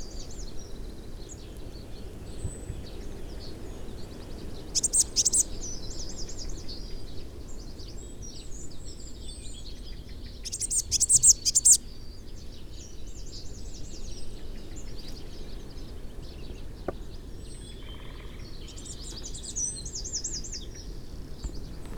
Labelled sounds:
Eurasian Blue Tit (Cyanistes caeruleus)
- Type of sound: call